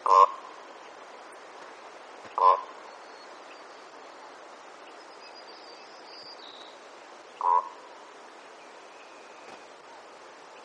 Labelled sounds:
Northern Raven (Corvus corax)
- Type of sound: call